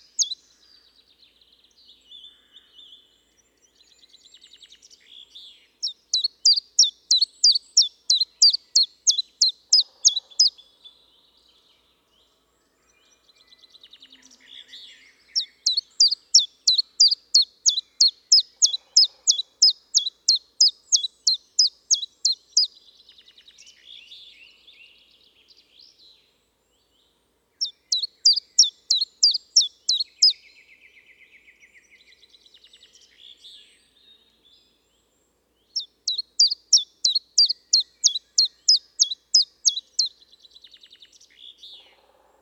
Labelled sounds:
Common Chiffchaff (Phylloscopus collybita)
- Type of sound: song